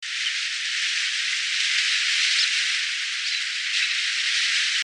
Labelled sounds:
Surfbird (Calidris virgata)
- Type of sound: call
- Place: Seaside Cove, Clatsop County, Oregon, United States
- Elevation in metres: 0
- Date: 2018-12-02 13:33